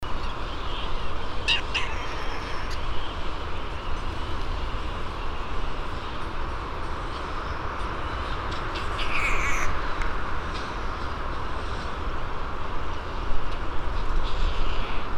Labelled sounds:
Bonin Petrel (Pterodroma hypoleuca)
- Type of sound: call
- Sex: female, male
- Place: Sand Island Midway Atoll, United States
- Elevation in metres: 10
- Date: 2012-03-18 01:40
- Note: Bonin petrel ... parabolic